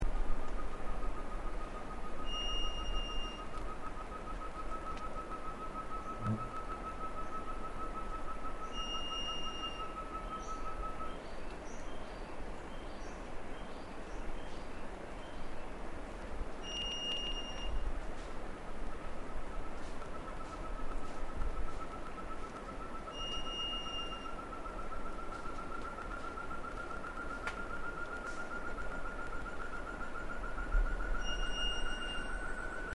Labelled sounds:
White-eared Solitaire (Entomodestes leucotis)
- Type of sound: song
- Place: LSU Trail, Bosque de Proteccion Alto Mayo, San Martin, Peru
- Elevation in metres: 2100
- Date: 2011-05-17 15:17
- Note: same recording session as XC122199 and XC122201. hacking noises are from the guide setting up a campsite 50m away